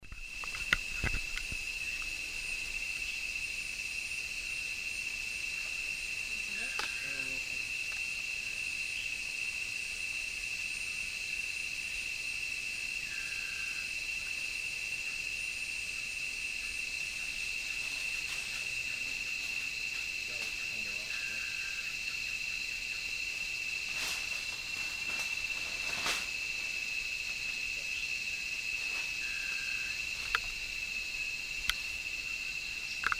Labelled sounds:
Northern Bentbill (Oncostoma cinereigulare)
- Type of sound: call
- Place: Parque Nacional Patuca, Las Marías Abajo forest patch, Olancho, Honduras
- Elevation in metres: 320
- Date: 2014-04-14 14:30
- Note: Degraded second-growth tropical rain forest on steep slope